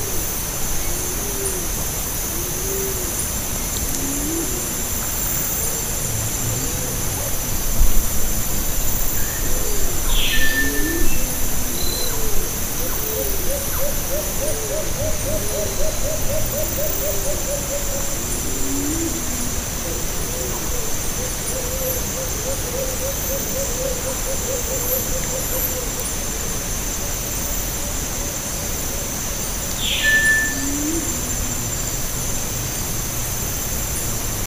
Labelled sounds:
Chestnut-bellied Imperial Pigeon (Ducula brenchleyi)
- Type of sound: song